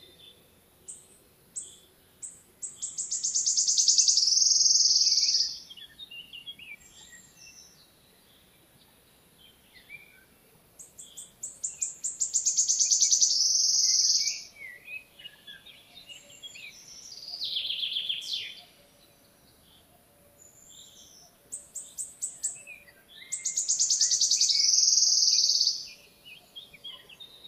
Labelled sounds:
Wood Warbler (Phylloscopus sibilatrix)
- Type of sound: song